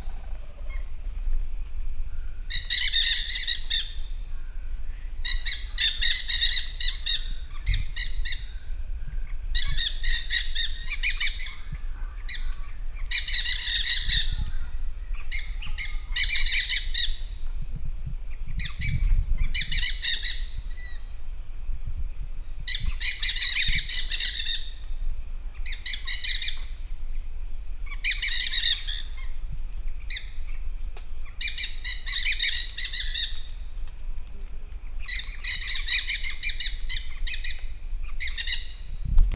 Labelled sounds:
Dusky-headed Parakeet (Aratinga weddellii)